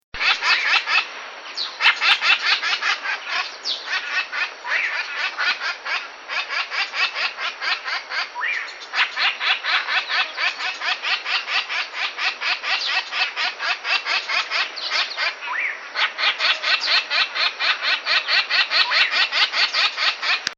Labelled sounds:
Yellow-throated Leaflove (Atimastillas flavicollis)
- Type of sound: call
- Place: Gashora, Bugesera, Rwanda
- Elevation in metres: 1340
- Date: 2010-04-22 10:21
- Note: individual bird calling